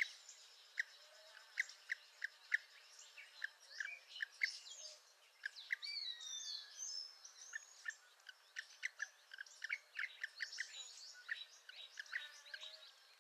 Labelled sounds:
Brown-crested Flycatcher (Myiarchus tyrannulus)